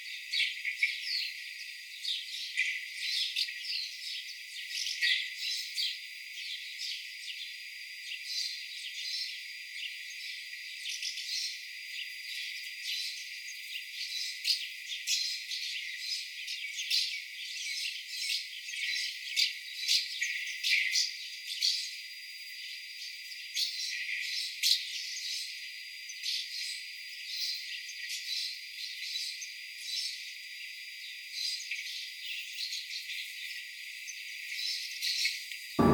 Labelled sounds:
Common House Martin (Delichon urbicum)